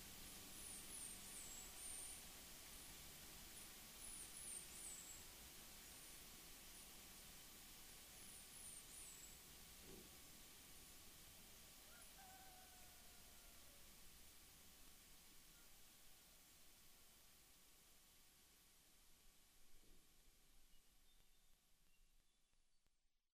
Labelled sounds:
Chestnut-capped Brushfinch (Arremon brunneinucha)
- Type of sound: song